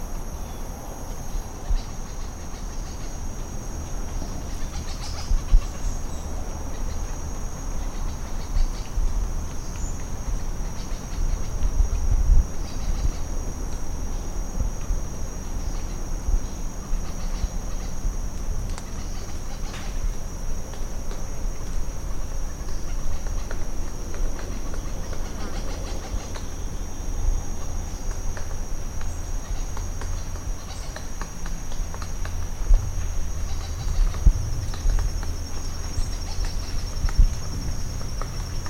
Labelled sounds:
Guayaquil Woodpecker (Campephilus gayaquilensis)
- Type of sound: alarm call
- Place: Buenaventura Reserve, El Oro, Ecuador
- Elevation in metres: 1100
- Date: 2012-07-29 14:51
- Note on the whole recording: a couple. The male vocalizing while the female was tapping (foraging probably)